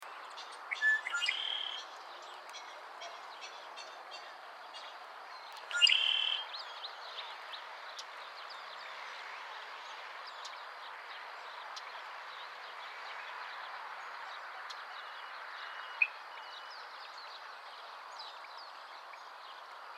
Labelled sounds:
Red-winged Blackbird (Agelaius phoeniceus)
- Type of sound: call, song
- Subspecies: nyaritensis
- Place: Parque Ecologico Metropolitano, Tepic, Nayarit, Mexico
- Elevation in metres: 900
- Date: 2019-04-25 06:47